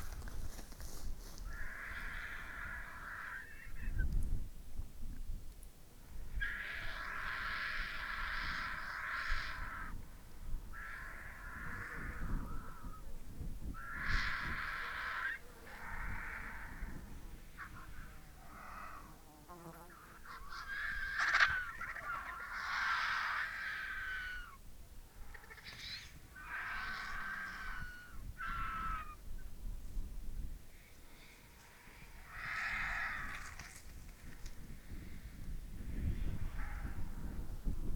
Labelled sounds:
Griffon Vulture (Gyps fulvus)
- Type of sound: call